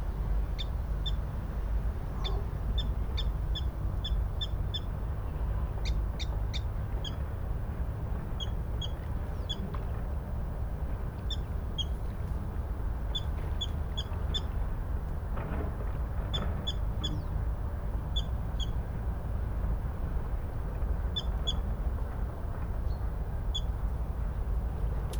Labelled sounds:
Water Rail (Rallus aquaticus)
- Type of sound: call